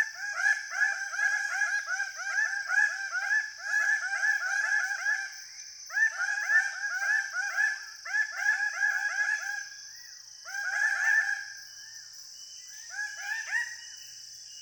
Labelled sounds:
Red Bird-of-paradise (Paradisaea rubra)
- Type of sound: song